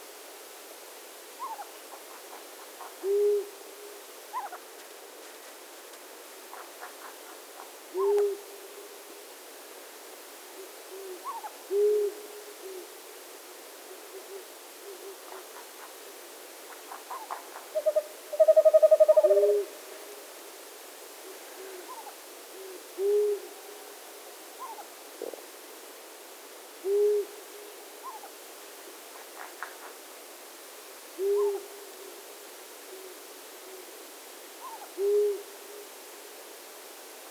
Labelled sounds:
Western Screech Owl (Megascops kennicottii)
- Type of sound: song